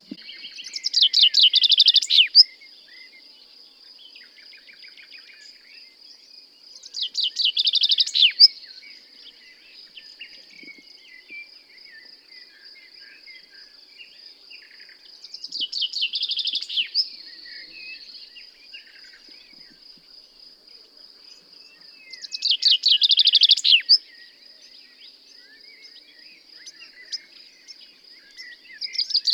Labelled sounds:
Common Chaffinch (Fringilla coelebs)
- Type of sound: song
- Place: Arboussols, Pyrénées-Orientales, Occitanie, France
- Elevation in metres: 600
- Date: 2017-05-25 19:43
- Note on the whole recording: Tascam DR05 - Wildtronics parabole. During a bird training for AFB (French Agency for Biodiversity - Agence française pour la biodiversité)